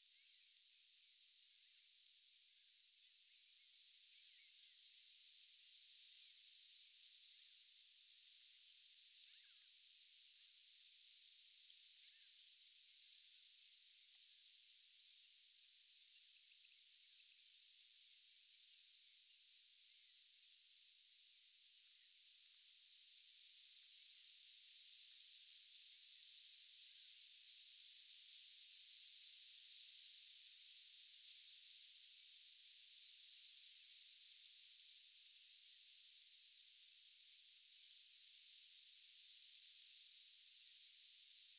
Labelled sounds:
Roeseliana azami
- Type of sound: calling song